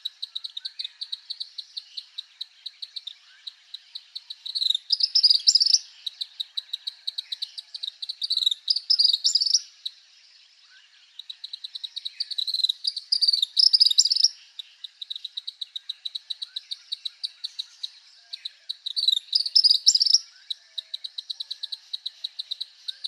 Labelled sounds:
Tropical Kingbird (Tyrannus melancholicus)
- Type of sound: dawn song